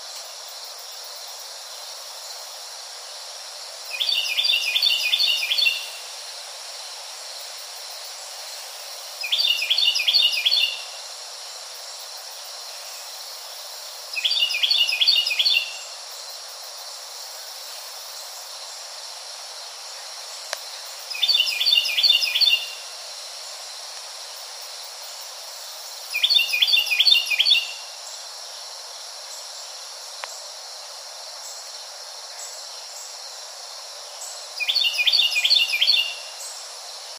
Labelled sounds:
Carolina Wren (Thryothorus ludovicianus)
- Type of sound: song
- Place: Dover, Kent County, Delaware, United States
- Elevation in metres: 10
- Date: 2016-08-25 06:30